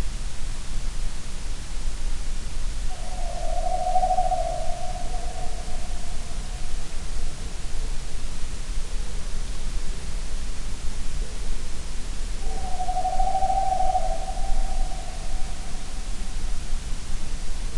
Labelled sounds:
Tawny Owl (Strix aluco)